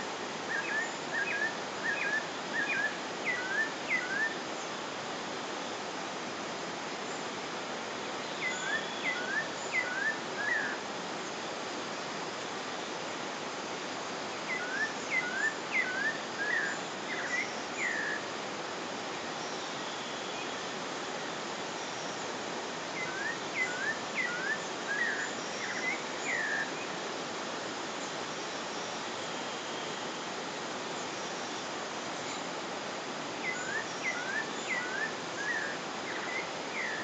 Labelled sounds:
White-necked Thrush (Turdus albicollis)
- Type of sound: song